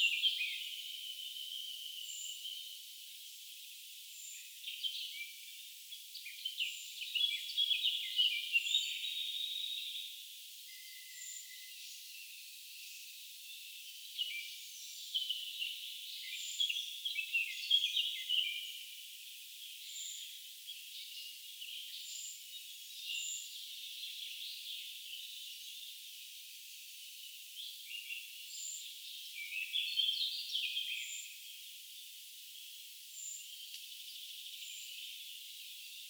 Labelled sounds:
Eurasian Blackcap (Sylvia atricapilla)
- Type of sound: song